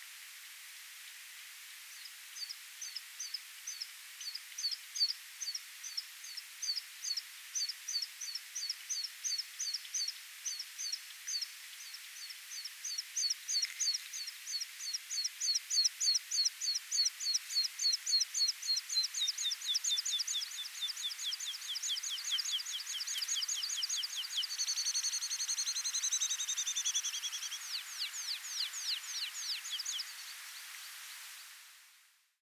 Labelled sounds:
Water Pipit (Anthus spinoletta)
- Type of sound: song